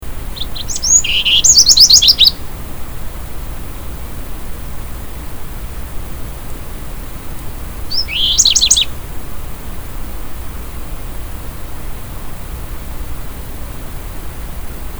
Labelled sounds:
Bewick's Wren (Thryomanes bewickii)
- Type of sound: song
- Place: UBC campus, north shore, Vancouver, BC, Canada
- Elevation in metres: 50
- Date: 2009-07-27 5:45